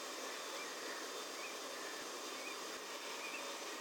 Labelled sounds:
Common Ringed Plover (Charadrius hiaticula)
- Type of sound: nocturnal flight call
- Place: Plaça Vila VNG - Catalunya, Spain
- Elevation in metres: 20
- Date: 2021-05-12 00:16